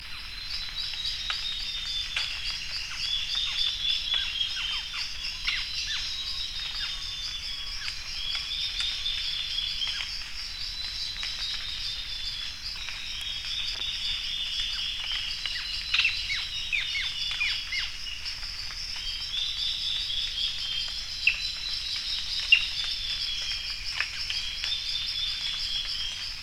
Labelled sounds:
Blue-necked Jacamar (Galbula cyanicollis)
- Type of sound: call
- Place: Carajás, Salobo area, Pará, Brazil
- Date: 2005-01-19 07:15
- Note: ID certainty 100%. (Archiv. tape 355 side B track 29 seq. B)